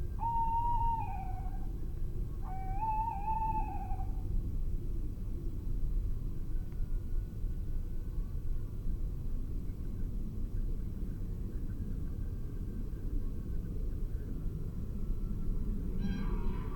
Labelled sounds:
Tawny Owl (Strix aluco)
- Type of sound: call